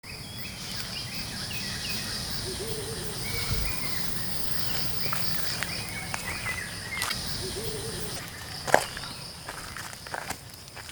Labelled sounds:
Brown Wood Owl (Strix leptogrammica)
- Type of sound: call
- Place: Puerto Galera, Oriental Mindoro, MIMAROPA, Philippines
- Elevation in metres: 340
- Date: 2016-10-11 05:00
- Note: Repeat two times for recording in nature once shouted. This mountain-forest with sufficient gradient slopes and well-defined gullies cut through the slopes. They are an excellent natural vegetation, where, in particular, are found and paradise flycatchers. A more gentle slopes converted to plantations of coconut palms, shrubs often. Owl I have not seen, and no wonder - a continuous carpet of undergrowth. However, as I understand on Burma for the Malayan Owl it is quite appropriate - in places I did a couple of times and met. ... XC97305